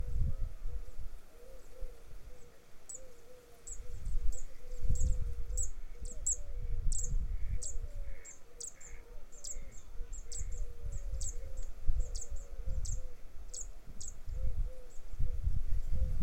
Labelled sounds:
Zitting Cisticola (Cisticola juncidis)
- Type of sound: flight call
- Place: Baix Ebre (near Deltebre), Tarragona, Catalunya, Spain
- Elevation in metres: 0
- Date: 2020-06-06 09:00